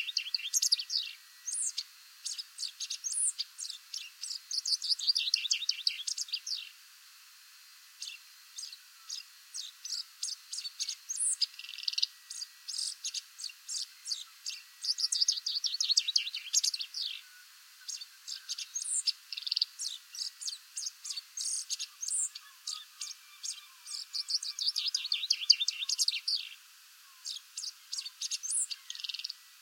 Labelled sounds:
Common Chaffinch (Fringilla coelebs)